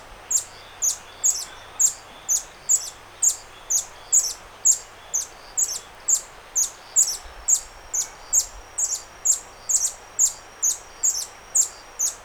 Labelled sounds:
Planalto Hermit (Phaethornis pretrei)
- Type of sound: song